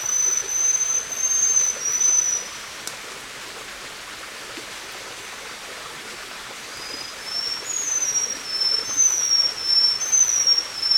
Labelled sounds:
Rufous-browed Flycatcher (Anthipes solitaris)
- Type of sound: song